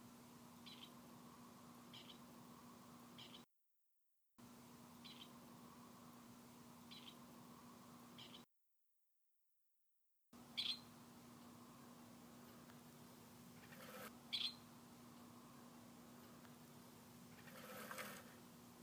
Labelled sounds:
Grey Partridge (Perdix perdix)
- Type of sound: call
- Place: Boise, Ada, Idaho, United States
- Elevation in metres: 3500
- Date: 2012-11-08 10:22
- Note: Grey (Gray) Partridge is not a native species in North America, but have well established populations are are "countable" by those playing the listing game. The habitat was foothills, sage brush steppe north of Boise, Idaho. The Gray Partridges are commonly seen in this area feeding along the slopes